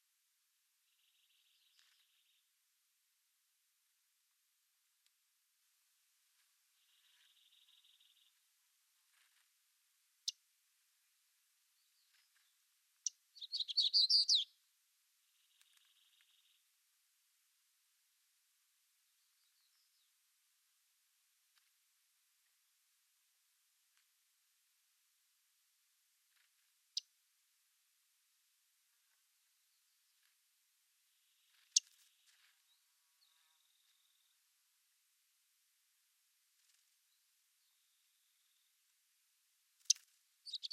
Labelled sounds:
Black-throated Grey Warbler (Setophaga nigrescens)